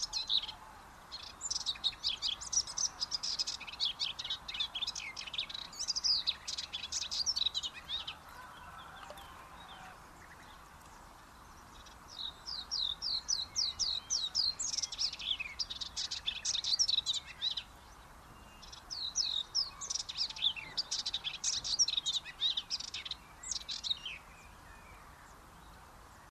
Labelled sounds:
Melodious Warbler (Hippolais polyglotta)
- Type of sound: song